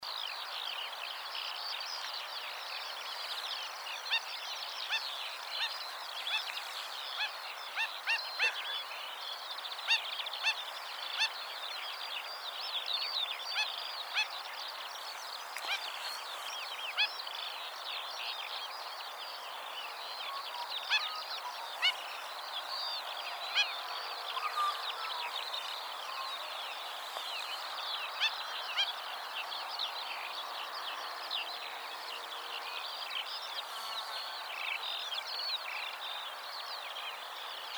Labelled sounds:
Pied Stilt (Himantopus leucocephalus)
- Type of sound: call
- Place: Ben Ohau, Mackenzie District, Canterbury, New Zealand
- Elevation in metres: 500
- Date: 2014-11-21 09:30
- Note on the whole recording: Natural vocalizations from a pair of birds in the same area as a H. novaezelandiae (XC207173), one of which appeared to be a hybrid with a complete black neck collar, amid grazing fields. There was machine noise in the background